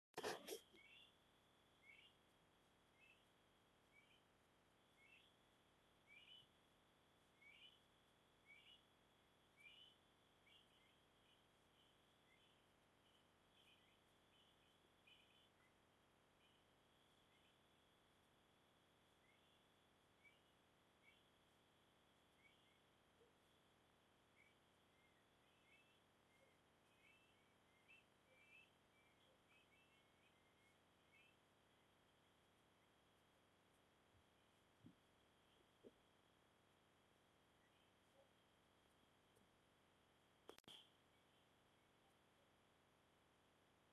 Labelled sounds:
Eurasian Stone-curlew (Burhinus oedicnemus)
- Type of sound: call
- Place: Scicli, Libero consorzio comunale di Ragusa, Sicilia, Italy
- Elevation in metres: 120
- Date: 2020-07-08 23:30